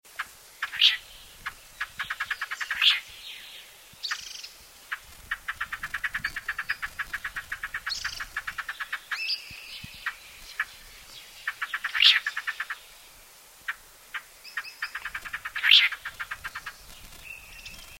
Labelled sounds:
White-tailed Shrike (Lanioturdus torquatus)
- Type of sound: call
- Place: Erongo, Namibia
- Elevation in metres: 1200
- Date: 2009-11-14 05:37